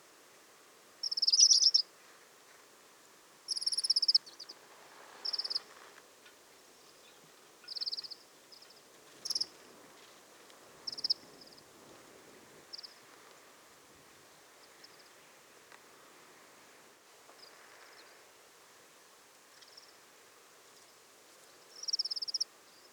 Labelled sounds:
Brown Accentor (Prunella fulvescens)
- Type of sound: flight call
- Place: Chandmani, Khovd, Mongolia
- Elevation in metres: 3400
- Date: 2022-08-28 10:00